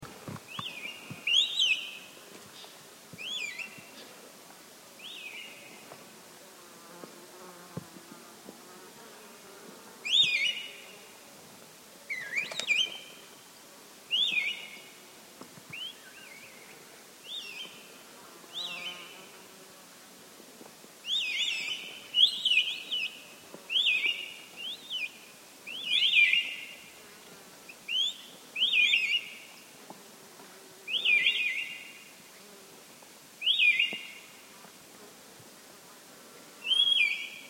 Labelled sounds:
Tristram's Starling (Onychognathus tristramii)
- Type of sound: call
- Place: Tamar, Southern District, Israel
- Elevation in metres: -270
- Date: 2013-11-18 09:30